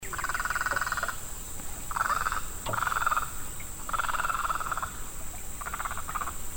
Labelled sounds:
Great Egret (Ardea alba)
- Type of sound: alarm call
- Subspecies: modesta
- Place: near Tenegang tributary, Lower Kinabatangan River, Sabah, Borneo, Malaysia
- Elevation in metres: 5
- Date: 2009-03-04 11:20
- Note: Sometimes treated as seperate species Eastern Great Egret, Ardea modesta. Bird flying off from riverbank. Recorded from boat along main river